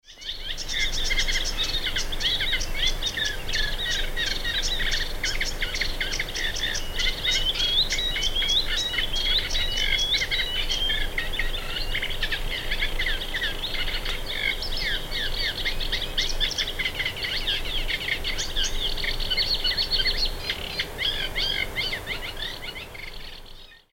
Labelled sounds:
Eurasian Reed Warbler (Acrocephalus scirpaceus)
- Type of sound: song
- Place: Eksjö, Jönköping County, Sweden
- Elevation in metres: 25
- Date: 2014-06-01 23:30